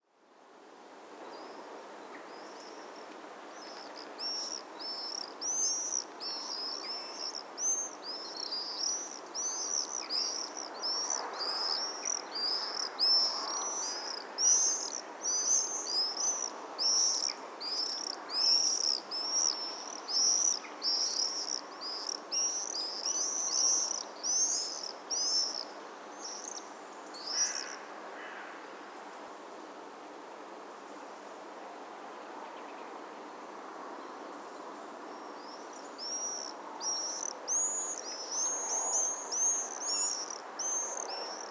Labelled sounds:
Common Swift (Apus apus)
- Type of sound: call
- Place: Tartu, Tartu City, Tartu maakond, Estonia
- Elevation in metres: 70
- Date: 2023-07-30 21:00